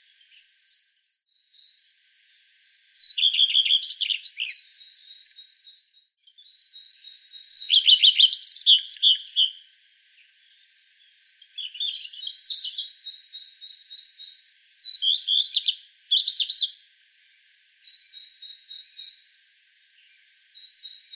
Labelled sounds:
Common Redstart (Phoenicurus phoenicurus)
- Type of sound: song